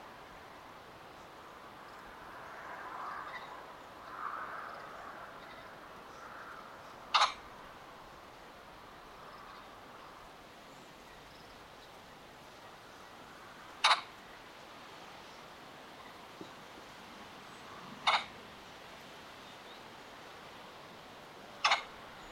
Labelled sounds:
Common Pheasant (Phasianus colchicus)
- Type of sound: call